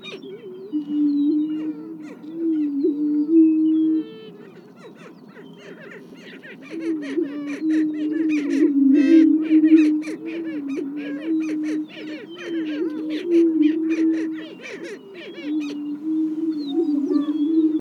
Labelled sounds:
Greater Prairie Chicken (Tympanuchus cupido)